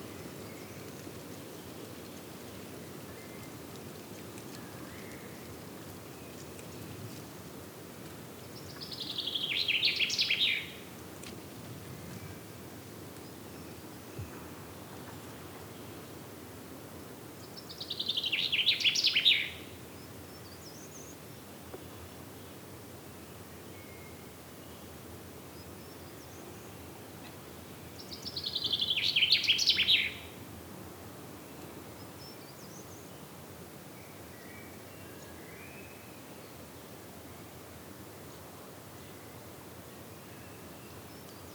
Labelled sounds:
Common Chaffinch (Fringilla coelebs)